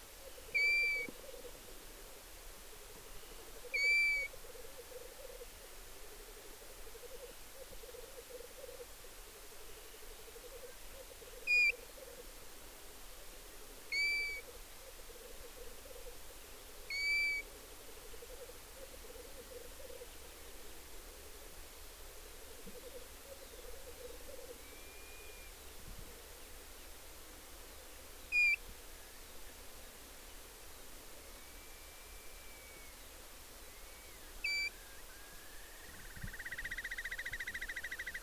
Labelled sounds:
European Golden Plover (Pluvialis apricaria)
- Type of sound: call